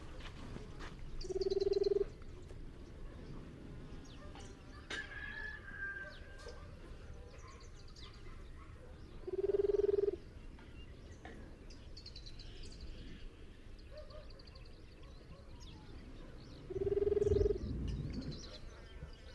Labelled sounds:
Madagascar Hoopoe (Upupa marginata)
- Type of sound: song
- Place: Anakao area, Madagascar
- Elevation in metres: 0
- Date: 2017-11-28 10:00